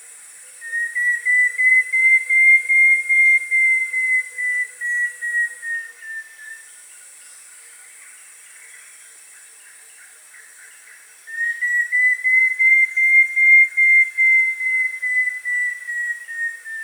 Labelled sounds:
Chocolate-backed Kingfisher (Halcyon badia)
- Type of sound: song